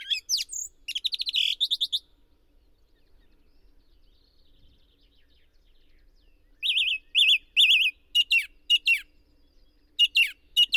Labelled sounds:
Song Thrush (Turdus philomelos)
- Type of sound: song